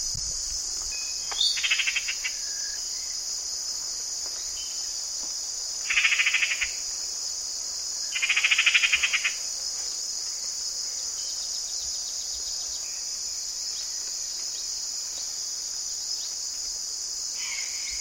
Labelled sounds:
Moluccan Cuckooshrike (Coracina atriceps)
- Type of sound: call, song
- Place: Weda, Central Halmahera, North Maluku, Indonesia
- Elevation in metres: 80
- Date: 2014-09-22 10:00